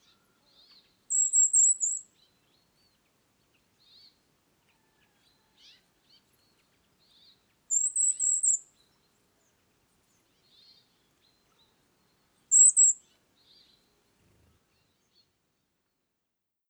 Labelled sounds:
Goldcrest (Regulus regulus)
- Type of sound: call